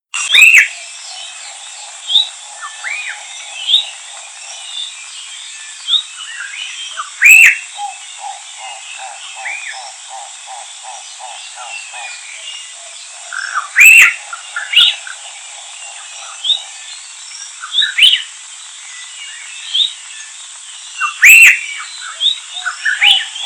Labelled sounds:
Yellow-throated Greenbul (Arizelocichla chlorigula)
- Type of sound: song
- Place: Chervemba-area_unspecified_meters, Ndundulu Forest, Udzungwa Mts, Tanzania
- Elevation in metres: 2130
- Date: 1991-12-03 06:03